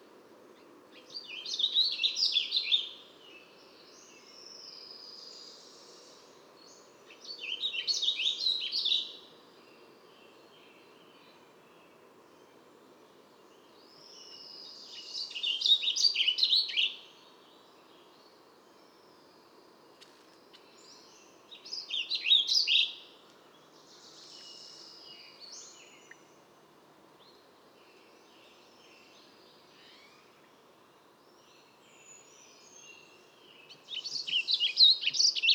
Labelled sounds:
Warbling Vireo (Vireo gilvus)
- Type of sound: song
- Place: Pacific Spirit Regional Park, British Columbia, Canada
- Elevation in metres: 50
- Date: 2019-05-12 05:30